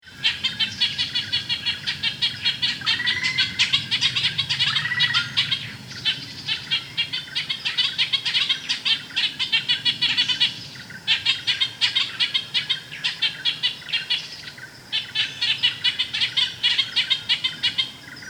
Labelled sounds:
Ochraceous Bulbul (Alophoixus ochraceus)
- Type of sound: song
- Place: Cat Tien National Park, Cochinchina, Vietnam
- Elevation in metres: 100